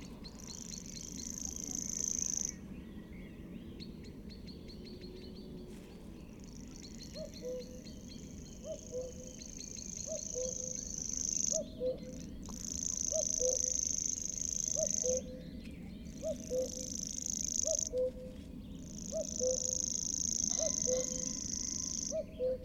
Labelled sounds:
Common Grasshopper Warbler (Locustella naevia)
- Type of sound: song